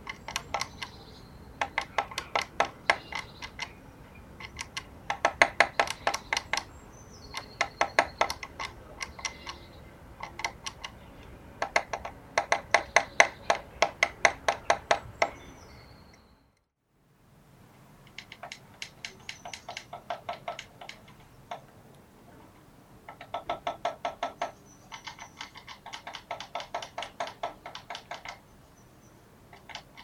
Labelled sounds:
Eurasian Blue Tit (Cyanistes caeruleus)
- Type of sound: Tapping